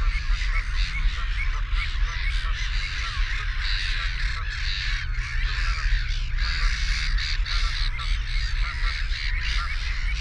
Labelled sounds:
Black-headed Gull (Chroicocephalus ridibundus)
- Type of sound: call